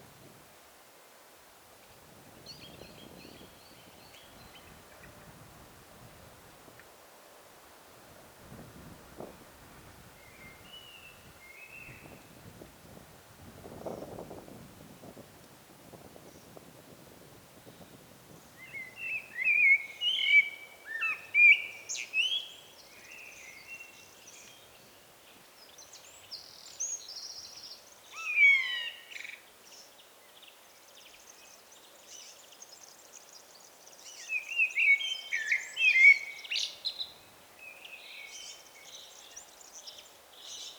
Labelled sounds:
Common Blackbird (Turdus merula)
- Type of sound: song